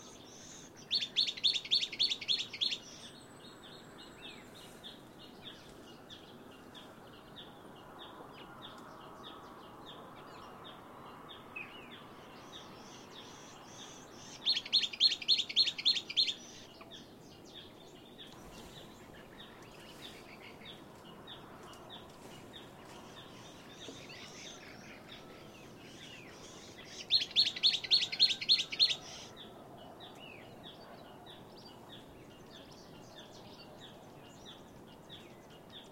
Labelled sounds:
Des Murs's Wiretail (Sylviorthorhynchus desmurii)
- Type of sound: song
- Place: Ancud, Chiloe, Los Lagos, Chile
- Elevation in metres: 30
- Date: 2019-10-21 08:00
- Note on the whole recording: Foraging in thick hedgerow with bamboo